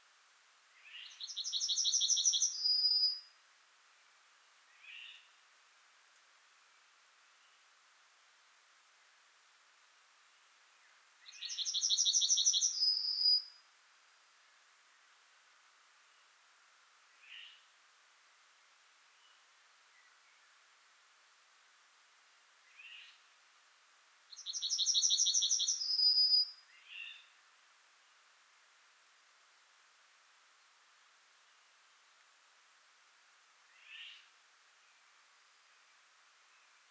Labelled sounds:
Yellowhammer (Emberiza citrinella)
- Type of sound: song
- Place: Kampinos NP, mazowieckie, Poland
- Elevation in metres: 70
- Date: 2020-07-14 06:20